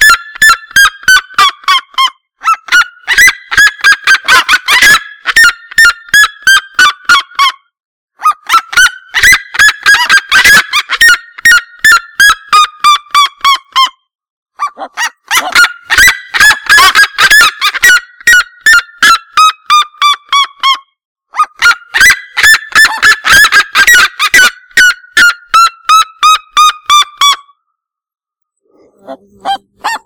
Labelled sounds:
Red-legged Seriema (Cariama cristata)